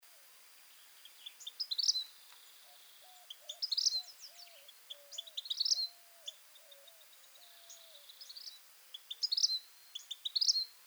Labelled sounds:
Vermilion Flycatcher (Pyrocephalus obscurus)
- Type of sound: song
- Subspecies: flammeus
- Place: San Bernardino National Wildlife Refuge, Cochise County, Arizona, United States
- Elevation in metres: 1100
- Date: 2012-04-10 07:25